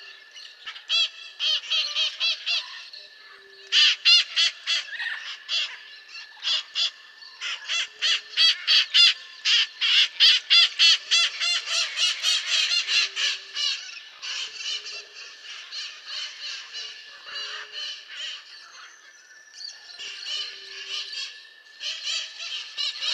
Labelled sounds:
Mitred Parakeet (Psittacara mitratus)
- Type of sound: call